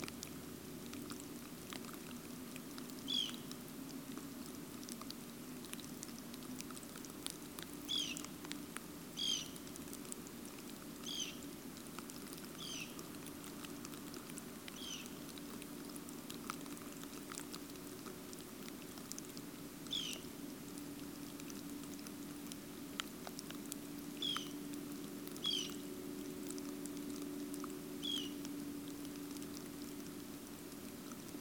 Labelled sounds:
Arctic Tern (Sterna paradisaea)
- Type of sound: nocturnal flight call
- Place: Great Britain (near Dunblane), Stirling, Scotland, United Kingdom
- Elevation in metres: 70
- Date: 2020-08-13 04:20